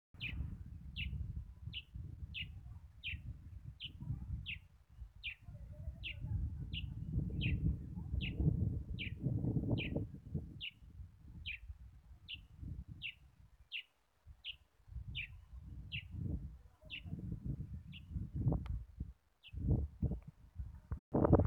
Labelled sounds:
Yellow-spotted Bush Sparrow (Gymnoris pyrgita)
- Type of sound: call
- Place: kwakilusu, oloitoktok, Kenya
- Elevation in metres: 1400
- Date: 2017-11-13 12:29
- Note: a bird calling on top of a bush